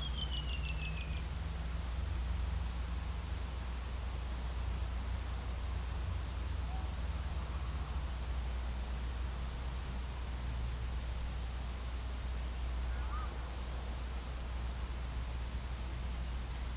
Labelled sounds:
Redwing (Turdus iliacus)